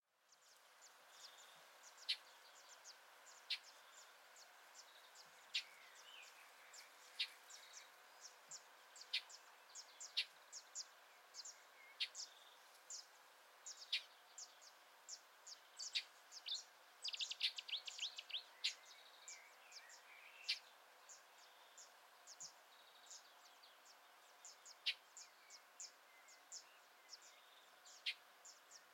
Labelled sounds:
Black-headed Weaver (Ploceus melanocephalus)
- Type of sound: alarm call, call
- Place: Riachos, Torres Novas, Santarém, Portugal
- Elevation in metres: 20
- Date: 2021-05-15 12:00